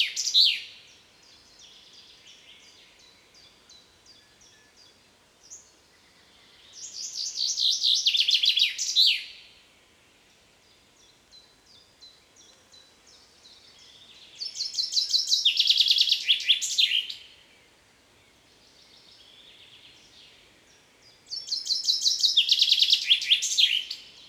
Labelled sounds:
Common Chaffinch (Fringilla coelebs)
- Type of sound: song